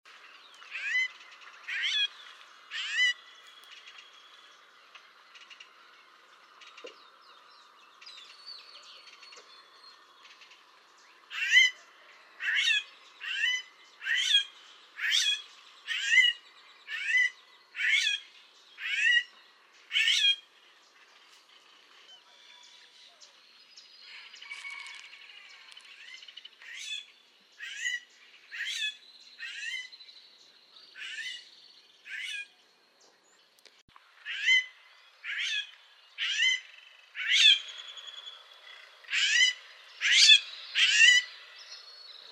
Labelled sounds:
Mexican Cacique (Cassiculus melanicterus)
- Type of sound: call
- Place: nr Puerto Arista, Chiapas, Mexico
- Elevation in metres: 10
- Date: 2015-03-30 06:21
- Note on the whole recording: interval shortened at 0:33